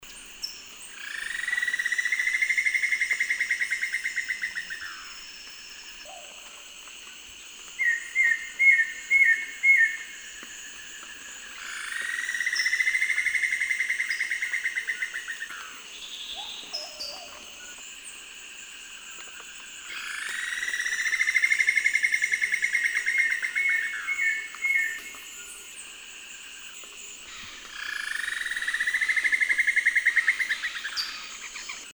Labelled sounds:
Cinnamon-throated Woodcreeper (Dendrexetastes rufigula)
- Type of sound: song
- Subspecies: devillei
- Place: Yasuní Research Station, Parque Nacional Yasuní, Orellana, Ecuador
- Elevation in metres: 280
- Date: 2011-01-09 8:15